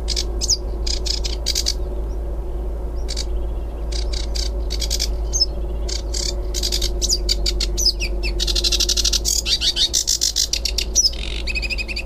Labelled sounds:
Sedge Warbler (Acrocephalus schoenobaenus)
- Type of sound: song